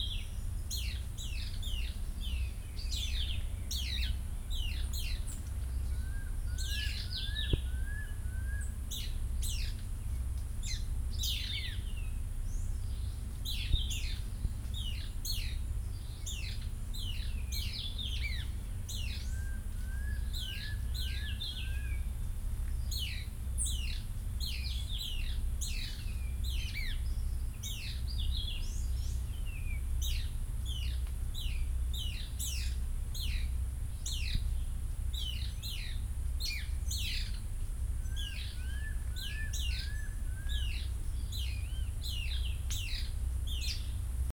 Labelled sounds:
Golden-collared Manakin (Manacus vitellinus)
- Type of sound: song